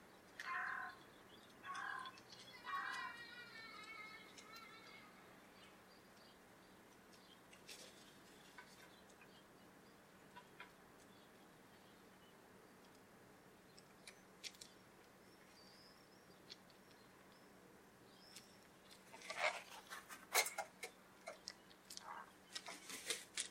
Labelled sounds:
Hooded Crow (Corvus cornix)